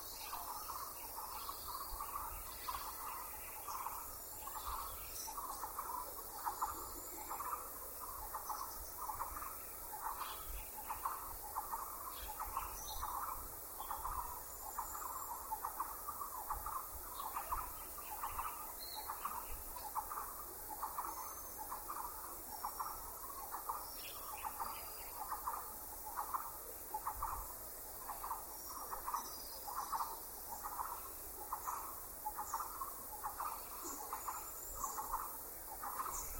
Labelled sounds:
Black-browed Barbet (Psilopogon oorti)
- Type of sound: song
- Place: Mount Kerinci, West Sumatra, Sumatra, Indonesia
- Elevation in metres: 2100
- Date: 2015-02-22 10:30